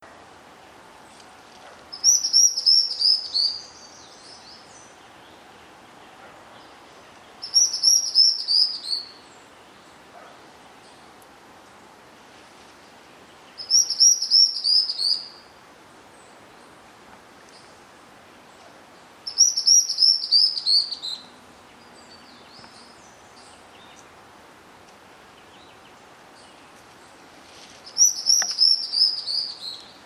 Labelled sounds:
Squamate Antbird (Myrmoderus squamosus)
- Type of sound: song
- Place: Balneário Camboriú, Balneário Camboriú, Santa Catarina, Brazil
- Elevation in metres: 70
- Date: 2014-08-19 10:00